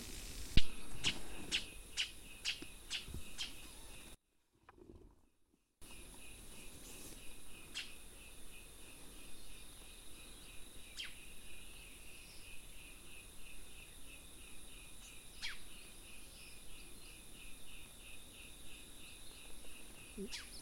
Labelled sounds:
Northern Puffback (Dryoscopus gambensis)
- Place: Bufumbira (near Bwanjebe), Wilaya ya Kisoro, Mkoa wa Magharibi, Uganda
- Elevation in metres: 2500
- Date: 2005-11-23 10:30
- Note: A two-second period has been almost muted to shut out noise. On the slopes of Mt. Sabinyo, but no exact coordinates